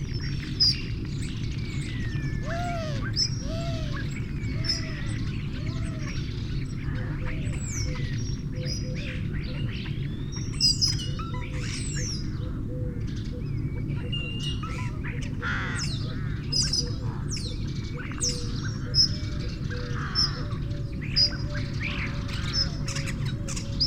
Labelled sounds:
Common Starling (Sturnus vulgaris)